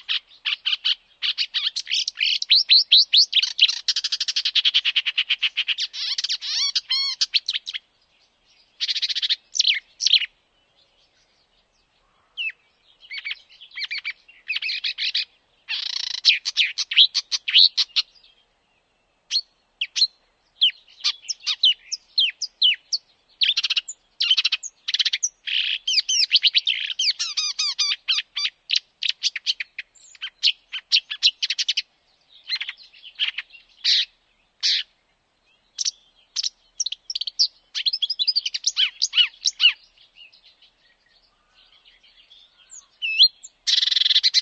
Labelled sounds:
Marsh Warbler (Acrocephalus palustris)